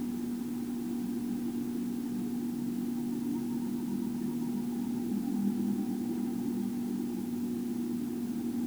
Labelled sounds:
Wilson's Snipe (Gallinago delicata)
- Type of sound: song
- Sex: male
- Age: adult
- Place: Des Mille-îles / Face Au 7100 (near Laval), Laval, Québec, Canada
- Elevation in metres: 20
- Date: 2022-04-12 22:04
- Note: Enregistrement en soirée milieu agricole, petit cimetière, arbres, arbustre et friches en bordure des champs Evening recording in agricultural environment, small cemetery, trees, shrubs and wasteland on the edge of fields